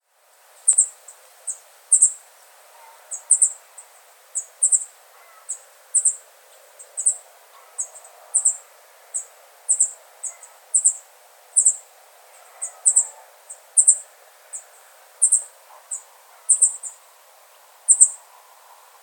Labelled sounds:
Cirl Bunting (Emberiza cirlus)
- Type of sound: call
- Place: Val di Nizza (near Sant'Albano), Provincia di Pavia, Lombardia, Italy
- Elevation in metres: 600
- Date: 2021-09-02 10:13